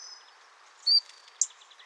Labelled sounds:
Common Chiffchaff (Phylloscopus collybita)
- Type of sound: call
- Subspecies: tristis
- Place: Herblay, Val-d'Oise, Île-de-France, France
- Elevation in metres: 20
- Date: 2021-12-19 09:00